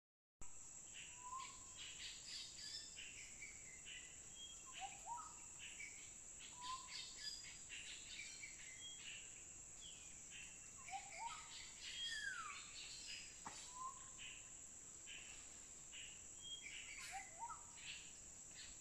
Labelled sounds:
Gola Malimbe (Malimbus ballmanni)
- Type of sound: call
- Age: adult
- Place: Tjeh, Wedjah, Sinoe, Liberia
- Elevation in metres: 120
- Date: 2022-04-28 10:00